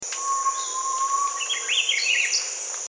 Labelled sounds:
Red-legged Tinamou (Crypturellus erythropus)
- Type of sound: song
- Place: Turiamo Road, PN Henri Pittier, Aragua, Venezuela
- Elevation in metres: 100
- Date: 2006-12-22 07:45